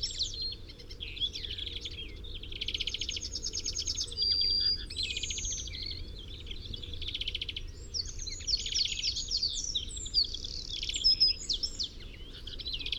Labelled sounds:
Yellowhammer (Emberiza citrinella)
- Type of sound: song